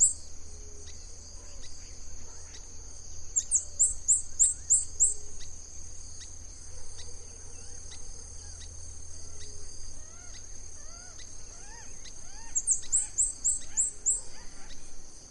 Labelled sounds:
White-chinned Sapphire (Chlorestes cyanus)
- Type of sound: song